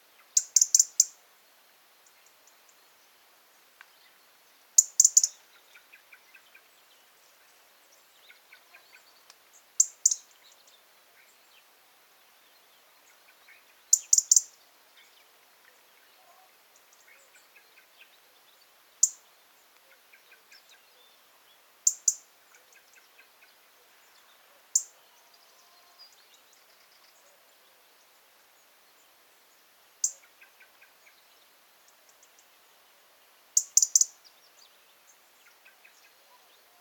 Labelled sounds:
European Robin (Erithacus rubecula)
- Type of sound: call